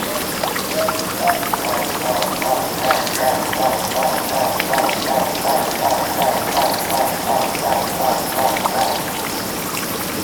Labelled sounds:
Livingstone's Turaco (Tauraco livingstonii)
- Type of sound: call
- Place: Rock wall, Chita Forest, southern Udzungwa Scarp (btw Funo and Suni camps), Tanzania
- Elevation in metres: 1348
- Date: 2019-07-09 13:15